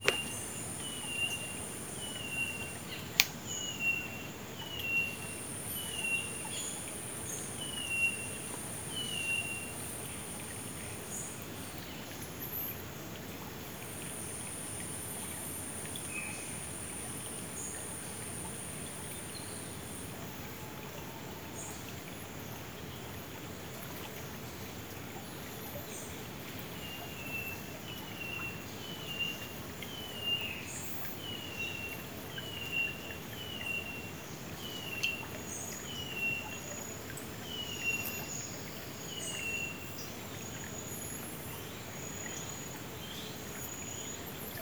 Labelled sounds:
Speckled Mourner (Laniocera rufescens)
- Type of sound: song
- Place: Cerro Murrucucú, Vereda El Diamante, Cordoba, Colombia
- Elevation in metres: 900
- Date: 2023-02-21 11:00
- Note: Distant bird calling consistently, primary forest with patches of Coca plantations